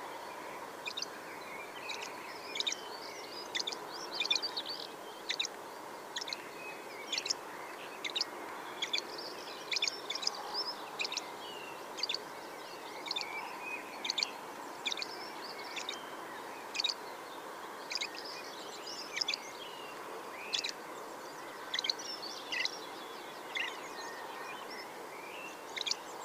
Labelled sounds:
Great Grey Shrike (Lanius excubitor)
- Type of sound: song